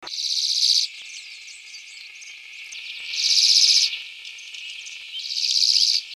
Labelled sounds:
Band-tailed Seedeater (Catamenia analis)
- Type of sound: song
- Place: Huacarpay surrounding area - Cusco, Peru
- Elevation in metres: 3100